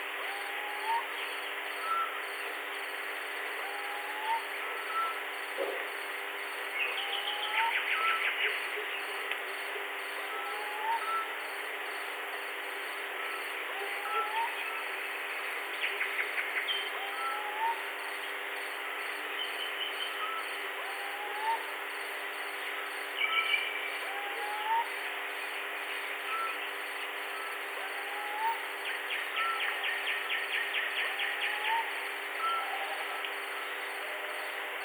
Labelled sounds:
Tawny Owl (Strix aluco)
- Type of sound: song